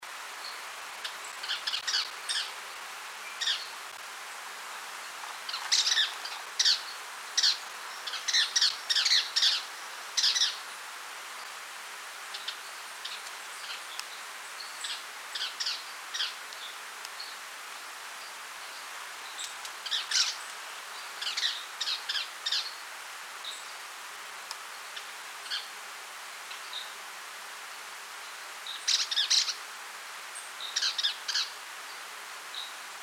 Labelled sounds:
Rufous-breasted Chat-Tyrant (Ochthoeca rufipectoralis)
- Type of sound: call
- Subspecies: obfuscata
- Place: Finca La Carbonera (canon del rio Toche), Tolima, Colombia
- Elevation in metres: 2800
- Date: 1998-06-10 10:23
- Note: Two couples, some persecutions. Cut 2 of 2 one recording